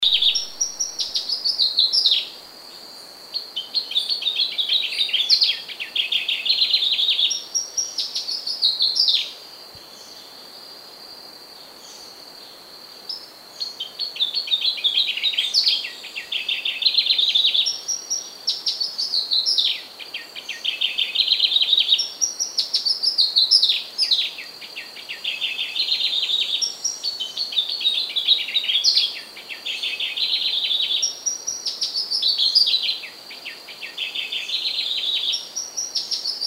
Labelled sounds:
Two-banded Warbler (Myiothlypis bivittata)
- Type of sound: song
- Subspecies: argentinae
- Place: Calilegua National Park, Jujuy, Argentina
- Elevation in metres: 900
- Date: 2009-03-13
- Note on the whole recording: Two birds duetting